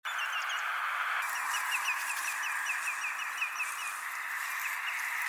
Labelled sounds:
Common Greenshank (Tringa nebularia)
- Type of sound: call
- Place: Sapal do Coura, Caminha, Viana do Castelo, Portugal
- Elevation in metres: 0
- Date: 2022-10-02 09:18